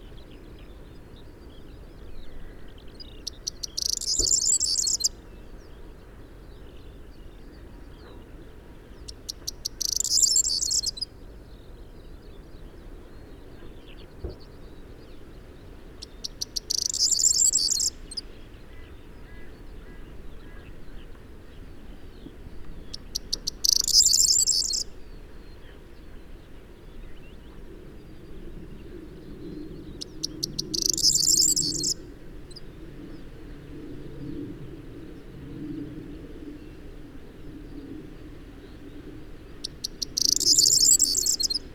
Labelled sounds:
Corn Bunting (Emberiza calandra)
- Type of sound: song